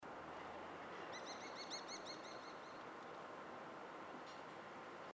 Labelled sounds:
Common Kestrel (Falco tinnunculus)
- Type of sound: call
- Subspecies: canariensis
- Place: Caniço, Madeira, Portugal
- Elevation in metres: 220
- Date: 2014-08-25 18:00